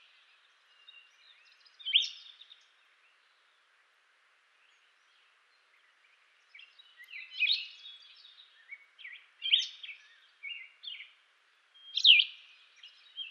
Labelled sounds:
Plumbeous Vireo (Vireo plumbeus)
- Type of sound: song